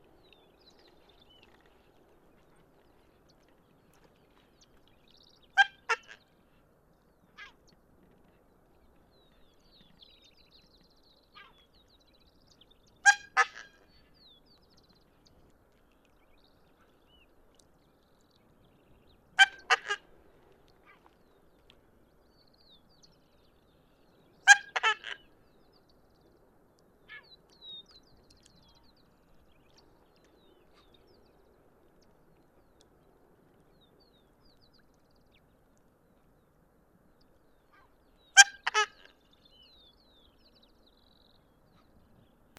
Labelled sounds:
Coscoroba Swan (Coscoroba coscoroba)
- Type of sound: call